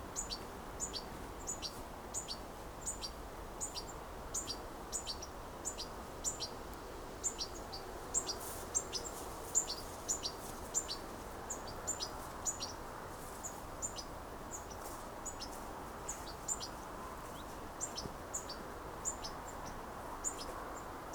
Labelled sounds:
European Goldfinch (Carduelis carduelis)